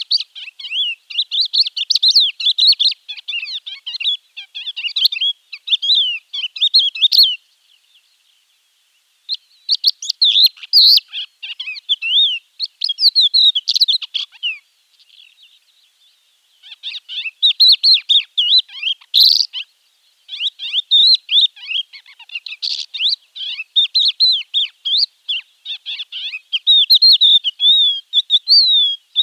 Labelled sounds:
Thekla's Lark (Galerida theklae)